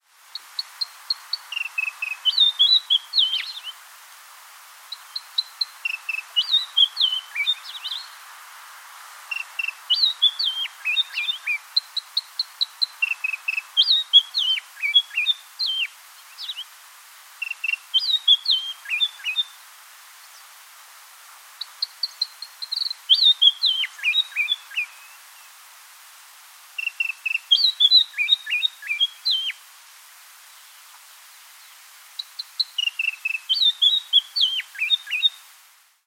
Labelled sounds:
Chestnut-vented Warbler (Curruca subcoerulea)
- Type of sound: song
- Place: Carlisle Bridge, Grahamstown, Western District, Eastern Cape, South Africa
- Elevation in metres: 460
- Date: 2018-12-05 08:54